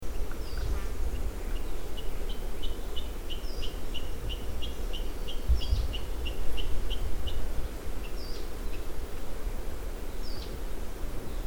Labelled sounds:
Eared Pygmy Tyrant (Myiornis auricularis)
- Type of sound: song
- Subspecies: auricularis
- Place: Forestal Belga (Cruce Caballero), San Pedro, Misiones, Argentina
- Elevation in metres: 420
- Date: 2019-10-21 10:00
- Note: BLL538-61 "AVES ARGENTINAS/AOP Inventario Fauna"